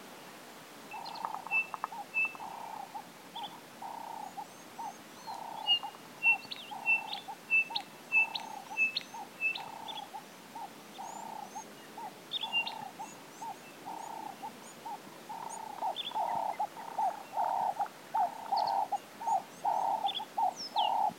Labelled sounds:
Pririt Batis (Batis pririt)
- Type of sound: song
- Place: Klerksdorp (near Orkney), Southern DC, North West, South Africa
- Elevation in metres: 1300
- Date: 2018-06-02 11:00
- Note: Short recording of birds in thorn tree. Cape Turtle-dove calls in background